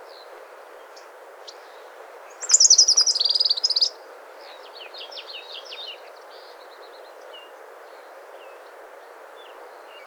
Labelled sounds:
Orange-crowned Warbler (Leiothlypis celata)
- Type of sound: song